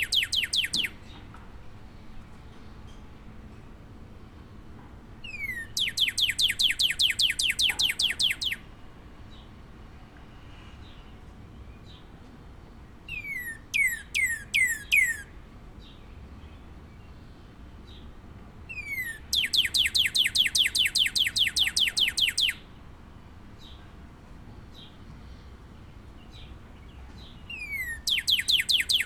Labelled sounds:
Northern Cardinal (Cardinalis cardinalis)
- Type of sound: song